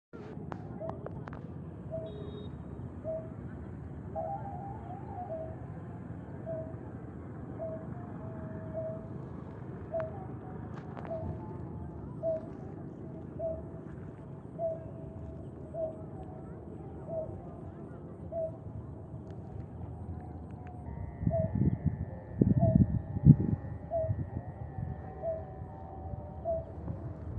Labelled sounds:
Greater Painted-snipe (Rostratula benghalensis)
- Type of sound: song
- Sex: male
- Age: adult
- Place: Egra (near Rukminipur), Purba Medinipur, West Bengal, India
- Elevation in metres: 10
- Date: 2021-06-29 18:33